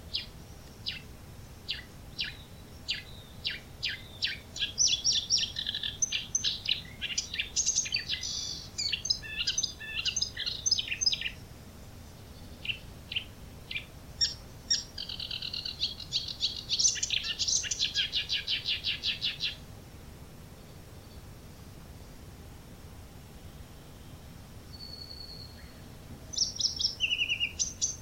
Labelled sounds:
Marsh Warbler (Acrocephalus palustris)
- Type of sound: song